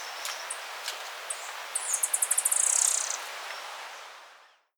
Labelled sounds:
Speckled Tanager (Ixothraupis guttata)
- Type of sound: call, song
- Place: RNA Arrierito Anqioqueño, Anorí, Antioquia, Colombia
- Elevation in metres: 1600
- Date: 2020-03-09 12:30